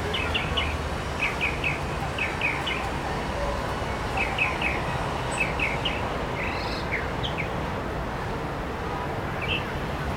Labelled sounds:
Northern Mockingbird (Mimus polyglottos)
- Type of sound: song